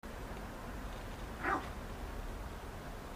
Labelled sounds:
Northern Bald Ibis (Geronticus eremita)
- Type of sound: call
- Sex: female, male
- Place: frontera, cádiz, andalucía, Spain
- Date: 2017-03-01